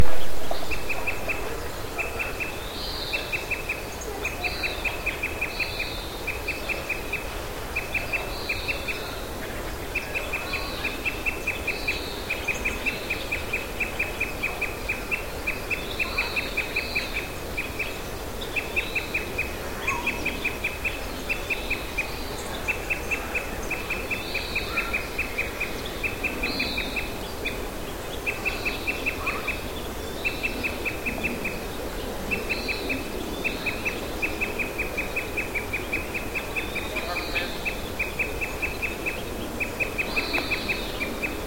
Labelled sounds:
Red Crossbill (Loxia curvirostra)
- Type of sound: call
- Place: Bluff Lake, San Bernardino Mountains, San Bernardino County, California, United States
- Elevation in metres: 2300
- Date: 2013-07-20 10:23
- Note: Toop calls recorded in a meadow with scattered lodgepole pines. Close to a pond. Human voices are also audible. background species: dark-eyed junco, western wood pewee, warbling vireo, mountain chickadee. Equipment: Olympus LS-10 recorder and a Sennheiser MKE-400 microphone. Edits: trimmed and normalized to -3 dB